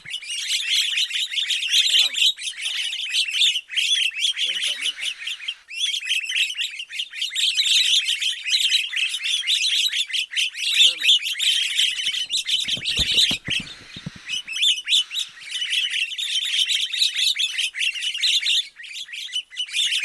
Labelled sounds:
Wattled Starling (Creatophora cinerea)